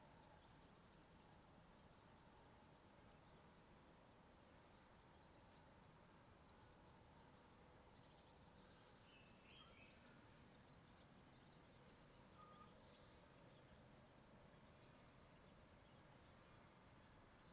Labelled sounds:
Spotted Flycatcher (Muscicapa striata)
- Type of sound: call, song
- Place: Ulrum, Het Hogeland, Groningen, Netherlands
- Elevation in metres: 0
- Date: 2022-08-19 06:40
- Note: Recorder: Zoom H6 Editing: Audacity (High-pass filter 250Hz/6dB)